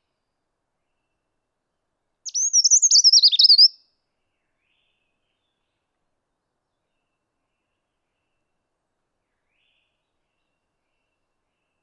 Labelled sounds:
Scaly-breasted Cupwing (Pnoepyga albiventer)
- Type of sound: song